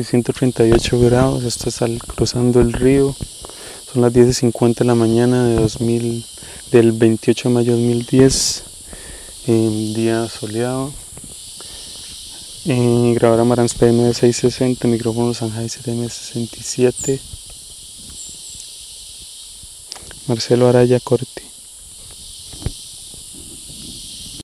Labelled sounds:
Long-billed Hermit (Phaethornis longirostris)
- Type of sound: song